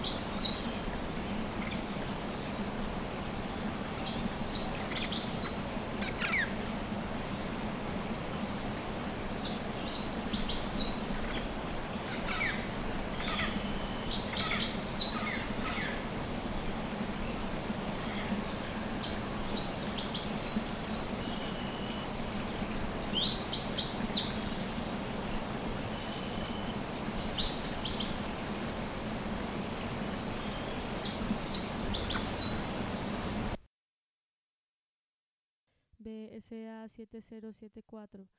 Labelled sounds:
Dusky-headed Brushfinch (Atlapetes fuscoolivaceus)
- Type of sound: song